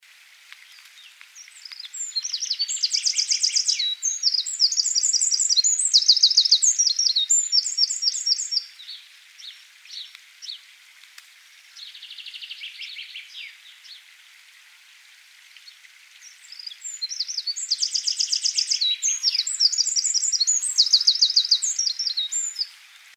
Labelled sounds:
Eurasian Wren (Troglodytes troglodytes)
- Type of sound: song
- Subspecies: cypriotes
- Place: Troodos Mountains, Cyprus
- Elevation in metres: 1200
- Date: 2022-04-23 14:30